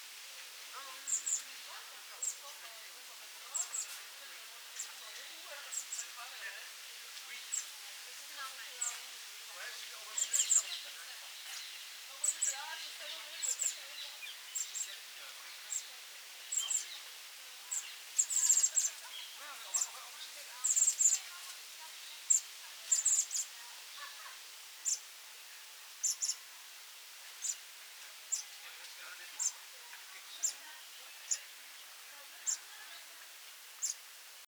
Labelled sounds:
Common Blackbird (Turdus merula)
- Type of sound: call